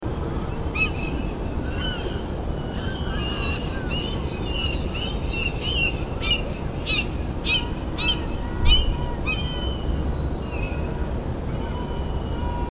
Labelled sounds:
Common Gull (Larus canus)
- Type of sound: call
- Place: Vleuten, Netherlands
- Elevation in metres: 0
- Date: 2008-12-19 10:05